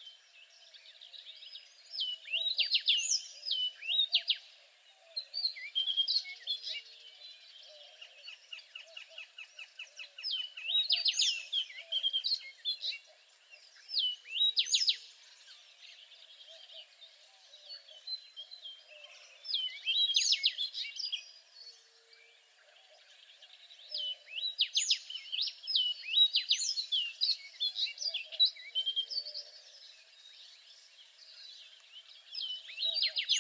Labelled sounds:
Happy Wren (Pheugopedius felix)
- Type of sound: song